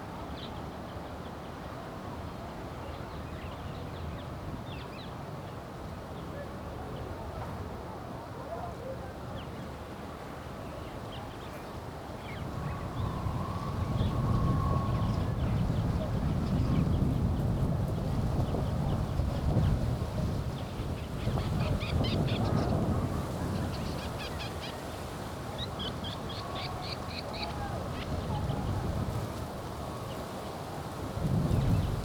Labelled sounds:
Scissor-tailed Kite (Chelictinia riocourii)
- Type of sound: call